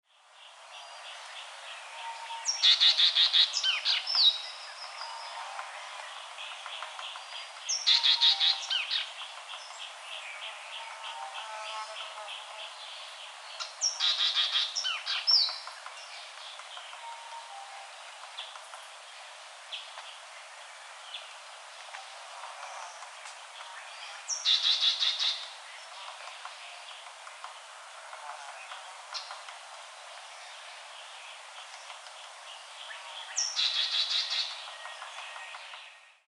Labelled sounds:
White-bellied Tit (Melaniparus albiventris)
- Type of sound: call
- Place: Gwassi Hills, Kenya
- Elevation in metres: 2200
- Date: 2015-10-28 14:00